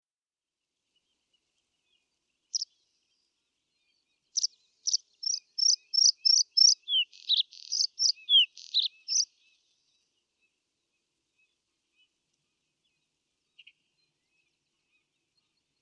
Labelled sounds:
Bluethroat (Luscinia svecica)